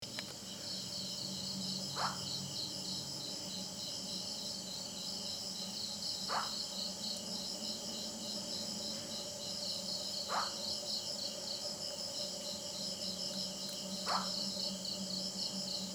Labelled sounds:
Indian Scops Owl (Otus bakkamoena)
- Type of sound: call
- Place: Nilambur, Malappuram, Kerala, India
- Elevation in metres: 40
- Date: 2014-12-29 20:00